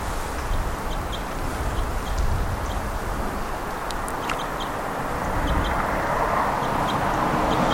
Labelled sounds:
Red Crossbill (Loxia curvirostra)
- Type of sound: flight call
- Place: Rose Canyon Campground, Mount Lemmon, Arizona, United States
- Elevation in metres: 2100
- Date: 2014-11-14 10:30
- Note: Trimmed and amplified, but otherwise unedited. The rare 'type 6' Red Crossbill, located near a flock of Type 4 birds. Birds recorded much better by L. Benner the following day here: XC202695